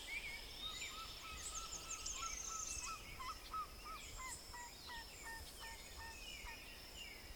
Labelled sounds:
Crested Guan (Penelope purpurascens)
- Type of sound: song
- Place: TCU Research Station, Costa Rica
- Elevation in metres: 700
- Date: 2011-03-15 06:30
- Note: forest edge, unseen